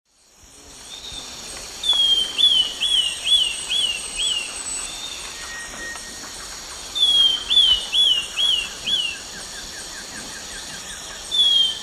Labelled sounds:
Chestnut-crowned Becard (Pachyramphus castaneus)
- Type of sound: song
- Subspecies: saturatus
- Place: Orellana: 'Maxus' road km 37 (27 km SSE Pompeya), Ecuador
- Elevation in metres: 275